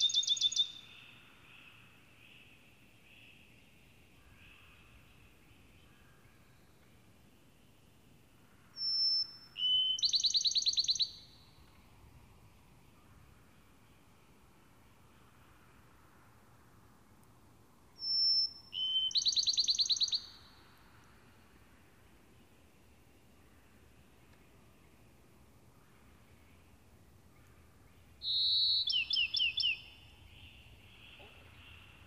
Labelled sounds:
Bachman's Sparrow (Peucaea aestivalis)
- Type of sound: song